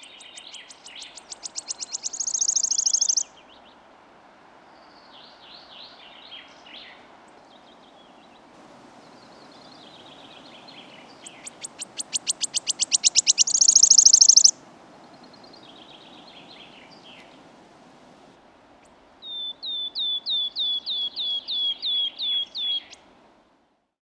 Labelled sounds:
Wood Warbler (Phylloscopus sibilatrix)